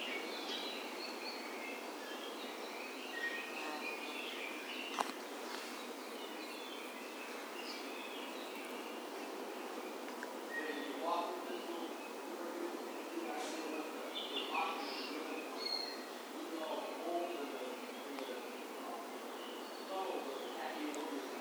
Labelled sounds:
Akiapolaau (Hemignathus wilsoni)